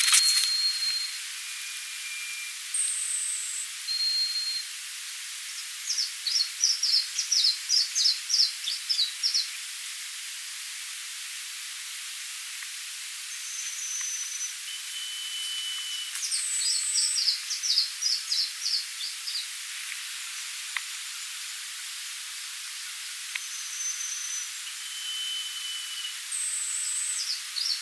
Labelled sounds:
Paramo Seedeater (Catamenia homochroa)
- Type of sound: song
- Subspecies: homochroa
- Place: Reserva Yanacocha, Volcan Pichincha, Pichincha, Ecuador
- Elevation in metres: 3500
- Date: 2012-03-16 11:40
- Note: 3 strophes of song (drawn-out high pitched notes), additionally a song of another species not identified, comments on this one welcome